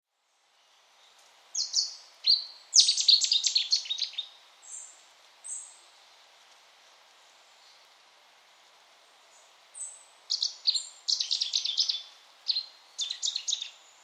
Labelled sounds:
Cetti's Warbler (Cettia cetti)
- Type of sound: song
- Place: Sisalde, Ames, A Coruña, Galicia, Spain
- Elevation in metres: 30
- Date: 2022-10-09 11:30